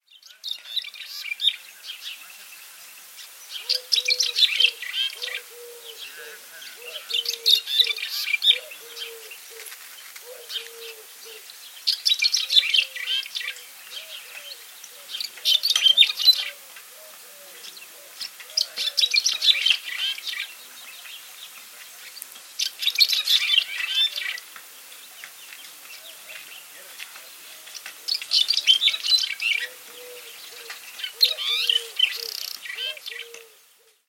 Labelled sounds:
Red-rumped Swallow (Cecropis daurica)
- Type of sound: song
- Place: Marrakech, Morocco
- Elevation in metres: 460
- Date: 2017-03-10 13:00